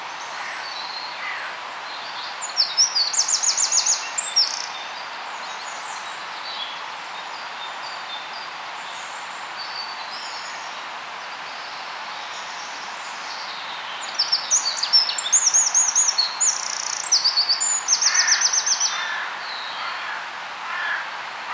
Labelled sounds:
Eurasian Wren (Troglodytes troglodytes)
- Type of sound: song
- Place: Gemeinde Schlins (near Schlins), Feldkirch, Vorarlberg, Austria
- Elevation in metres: 550
- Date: 2021-02-20 06:50
- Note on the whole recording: unattended recording, right after dawn, garden at the egde of woodland